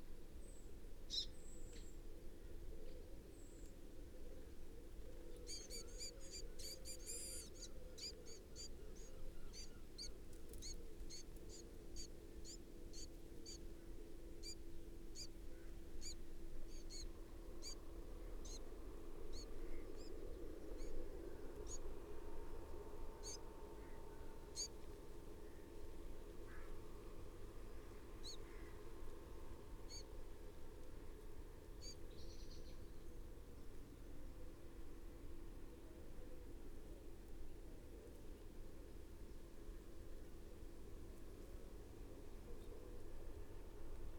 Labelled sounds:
Common Chiffchaff (Phylloscopus collybita)
- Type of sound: call